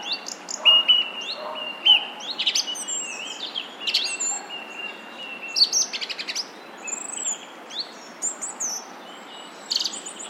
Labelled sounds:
Song Thrush (Turdus philomelos)
- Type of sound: song